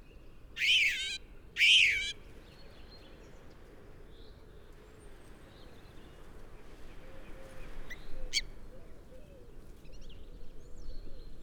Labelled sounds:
Song Thrush (Turdus philomelos)